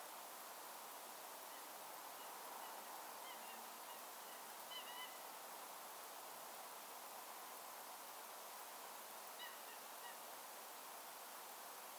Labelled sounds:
Eurasian Coot (Fulica atra)
- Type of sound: flight call, nocturnal flight call
- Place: Söderskog, Espoo, Uusimaa, Finland
- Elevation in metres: 30
- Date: 2019-04-06 22:29
- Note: Nocturnal migrant. Recorded with Audiomoth inside a plastic bag. High pass -filtered at 1kHz/12dB to remove traffic noise